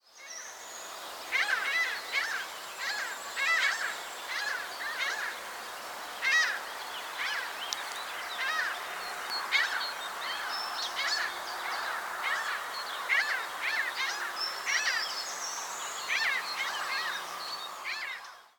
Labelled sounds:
Mediterranean Gull (Ichthyaetus melanocephalus)
- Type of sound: flight call
- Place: Saint-Laurent-de-Gosse, Landes, Nouvelle-Aquitaine, France
- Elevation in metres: 10
- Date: 2020-04-16 08:15